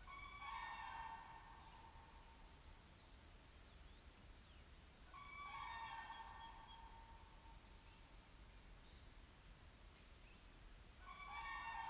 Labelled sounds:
Common Crane (Grus grus)
- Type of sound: duet